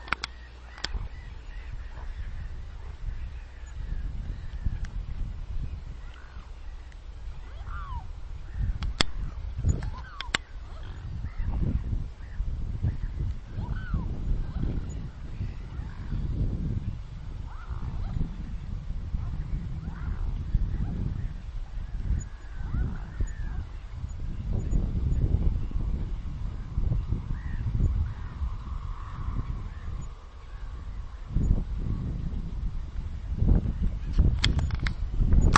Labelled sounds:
Mute Swan (Cygnus olor)
- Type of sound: call
- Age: adult, juvenile
- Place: Gmina Kęty (near Malec), Powiat oświęcimski, Małopolskie, Poland
- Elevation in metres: 260
- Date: 2021-05-11 17:30
- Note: group of 7 swans